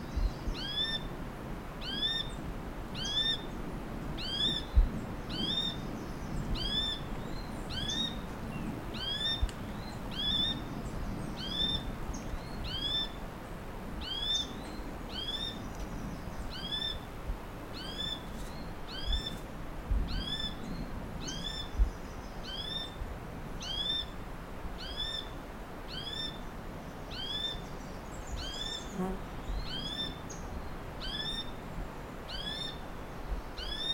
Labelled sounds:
Rufous Spinetail (Synallaxis unirufa)
- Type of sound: song